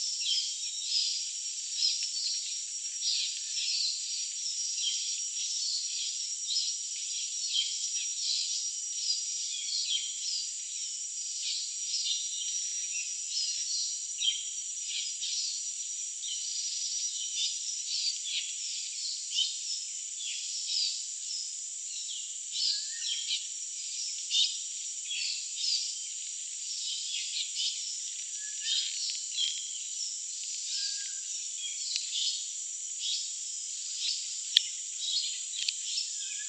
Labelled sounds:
Asian Glossy Starling (Aplonis panayensis)
- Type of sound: call
- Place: Dairy Farm Nature Park, Singapore
- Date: 2018-05-24 10:46
- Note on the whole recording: Fock foraging at fruiting tree